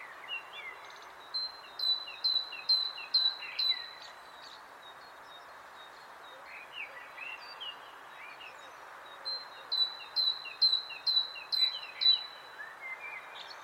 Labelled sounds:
Great Tit (Parus major)